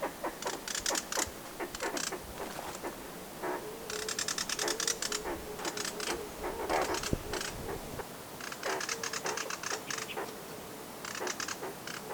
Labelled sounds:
Rubeho Akalat (Sheppardia aurantiithorax)
- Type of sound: call
- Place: Dibililo camp, Mafwemiro forest, Mpwapwa, Dodoma Region, Tanzania
- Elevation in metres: 1972
- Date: 2019-06-10 15:46
- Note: Heavily edited btw call notes